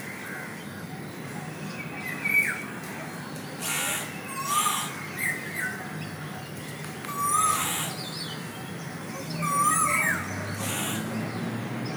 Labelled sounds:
Indian Golden Oriole (Oriolus kundoo)
- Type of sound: subsong